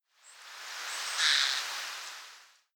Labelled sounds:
Eurasian Magpie (Pica pica)
- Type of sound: call
- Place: Hov, Uppsala, Uppsala län, Sweden
- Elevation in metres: 30
- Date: 2021-10-14 11:12